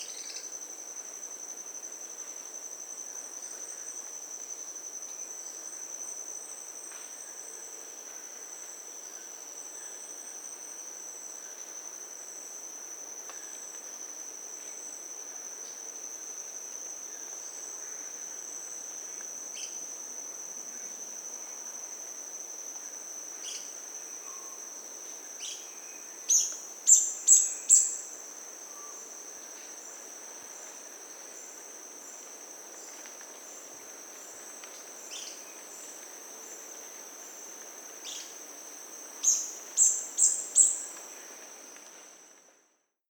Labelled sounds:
Yellow-margined Flatbill (Tolmomyias flavotectus)
- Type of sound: song